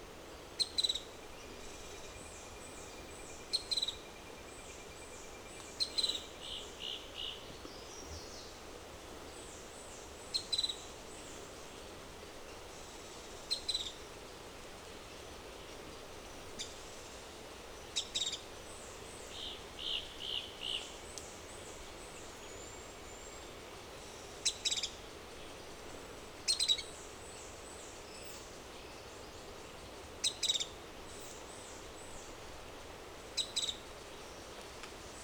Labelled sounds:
Fork-tailed Tody-Tyrant (Hemitriccus furcatus)
- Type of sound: song
- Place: Iguaí, Bahia, Brazil
- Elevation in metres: 850
- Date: 2023-01-30 09:44